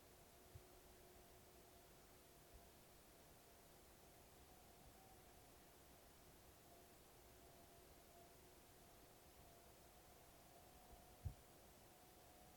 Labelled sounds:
Tawny Owl (Strix aluco)
- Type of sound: song